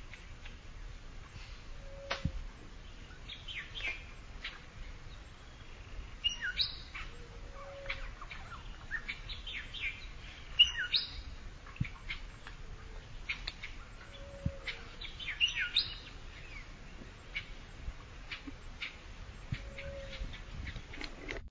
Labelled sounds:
Velvet-fronted Grackle (Lampropsar tanagrinus)